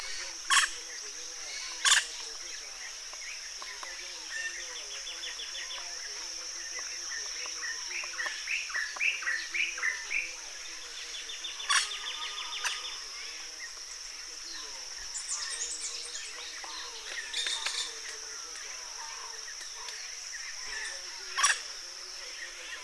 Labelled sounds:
Pale-billed Woodpecker (Campephilus guatemalensis)
- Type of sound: call
- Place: Benito Juarez Park (near San Pedro Huamelula), San Pedro Huamelula, Oaxaca, Mexico
- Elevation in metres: 80
- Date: 2013-07-31 14:51